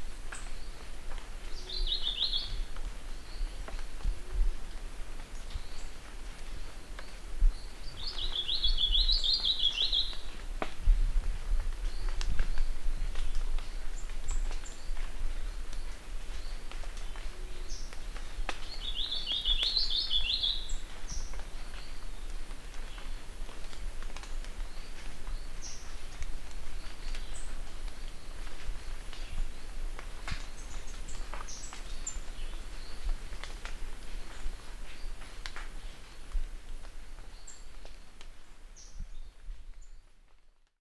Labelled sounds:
Brown-capped Vireo (Vireo leucophrys)
- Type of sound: song